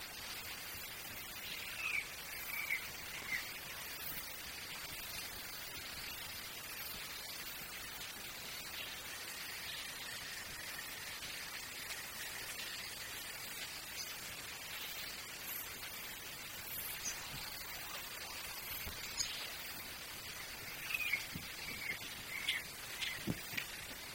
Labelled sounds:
Raffles's Malkoha (Rhinortha chlorophaea)
- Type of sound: song
- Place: Paya Maga, Sarawak, Borneo, Malaysia
- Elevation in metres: 900
- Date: 2015-04-01 13:00